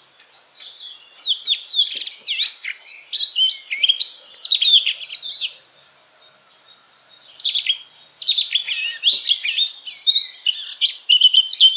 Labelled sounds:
Eurasian Blackcap (Sylvia atricapilla)
- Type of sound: song